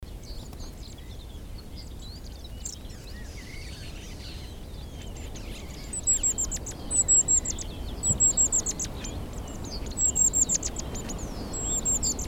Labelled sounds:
Long-tailed Tit (Aegithalos caudatus)
- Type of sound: begging call, call, flight call
- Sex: female, male
- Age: juvenile
- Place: Ryedale District (near Helperthorpe), North Yorkshire, England, United Kingdom
- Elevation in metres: 80
- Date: 2012-05-22 06:20
- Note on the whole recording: Soundscape made near to a longtail tit nest ... binaural recording with a dummy head ... very windy